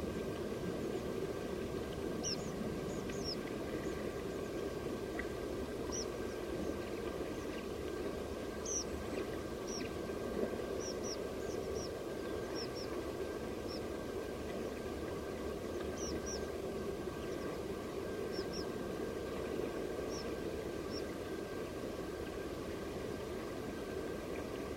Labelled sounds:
Tree Pipit (Anthus trivialis)
- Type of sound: call